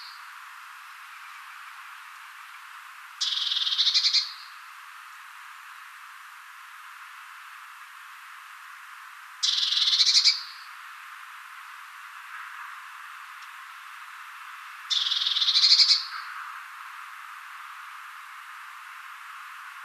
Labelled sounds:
Eurasian Blue Tit (Cyanistes caeruleus)
- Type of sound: call